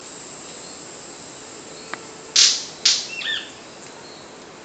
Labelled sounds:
White-bearded Manakin (Manacus manacus)
- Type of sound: song
- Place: Santa María, Boyacá, Colombia
- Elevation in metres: 800
- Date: 2016-05-16 14:35